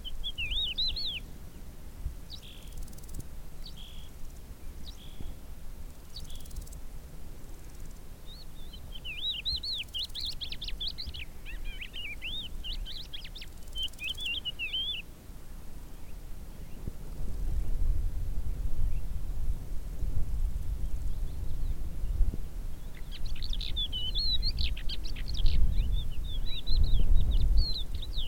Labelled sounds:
Crested Lark (Galerida cristata)
- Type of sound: song